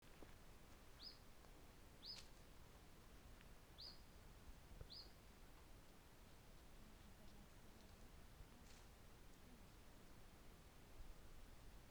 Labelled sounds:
Common Chiffchaff (Phylloscopus collybita)
- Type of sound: call
- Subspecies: collybita
- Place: Campan, Hautes-Pyrénées, Languedoc-Roussillon Midi-Pyrénées, France
- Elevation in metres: 1200
- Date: 2015-08-07 14:00
- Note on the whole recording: Sweeoo call